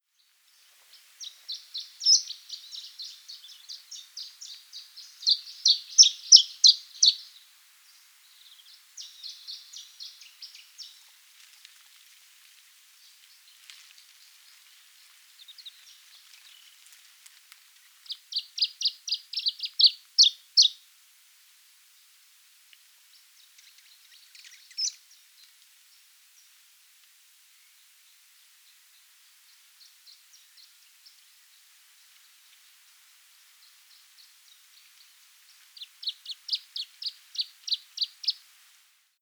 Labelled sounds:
Canary Islands Chiffchaff (Phylloscopus canariensis)
- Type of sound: song
- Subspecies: canariensis
- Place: Isla de la Gomera (near San Sebastián de La Gomera), Santa Cruz de Tenerife, Canarias, Spain
- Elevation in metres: 1300
- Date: 2015-02-22 14:00